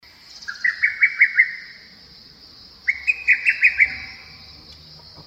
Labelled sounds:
Lesser Cuckoo (Cuculus poliocephalus)
- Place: Chendebi, Trongsa, Bhutan
- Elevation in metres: 2400
- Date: 2020-05-22 11:00